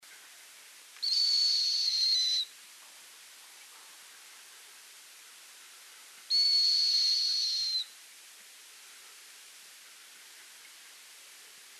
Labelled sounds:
Patagonian Tyrant (Colorhamphus parvirostris)
- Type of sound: call
- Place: Parque Nacional La Campana, sector Granizo, Olmué, Quillota, Valparaíso, Chile
- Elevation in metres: 520
- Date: 2022-07-09 10:30
- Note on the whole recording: DCB 845-4